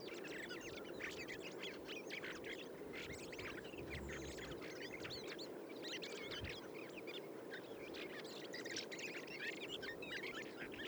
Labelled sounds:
Fieldfare (Turdus pilaris)